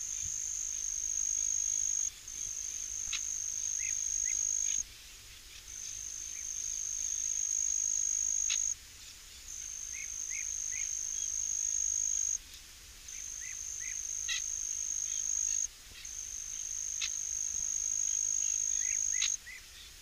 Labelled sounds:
Eurasian Reed Warbler (Acrocephalus scirpaceus)
- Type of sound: call